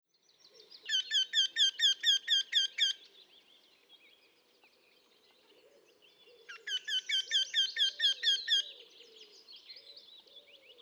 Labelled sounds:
Eurasian Wryneck (Jynx torquilla)
- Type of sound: song
- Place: X:et Fröstorp, Tibro Västergötland, Sweden
- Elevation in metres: 160
- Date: 2018-05-20 08:20